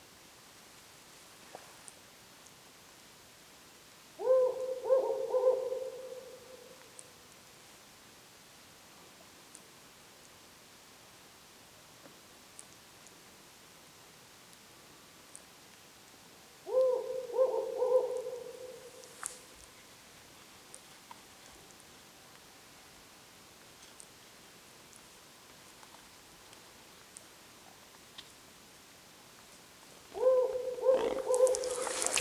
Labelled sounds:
Desert Owl (Strix hadorami)
- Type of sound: song
- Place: Al-Baydha, Petra District, Ma'an Governorate, Jordan
- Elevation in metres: 1100
- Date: 2023-04-07 19:30